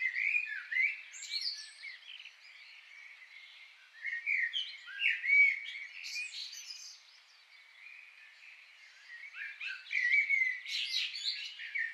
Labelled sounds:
Common Blackbird (Turdus merula)